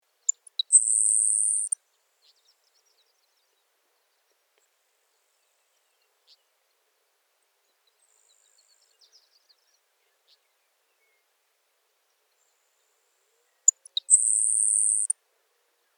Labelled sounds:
Grasshopper Sparrow (Ammodramus savannarum)
- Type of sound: song
- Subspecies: ammolegus
- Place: San Rafael Grasslands, Santa Cruz Co., Arizona, United States
- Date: 2009-06-02 09:00